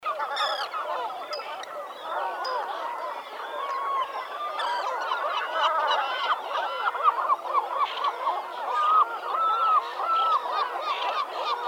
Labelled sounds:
Vega Gull (Larus vegae)
- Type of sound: call
- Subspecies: mongolicus
- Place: Boon Tsagaan Lake, Baatsagaan, Bayankhongor, Mongolia
- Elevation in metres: 1300
- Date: 2019-05-31 06:38
- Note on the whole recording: [large colony at this location]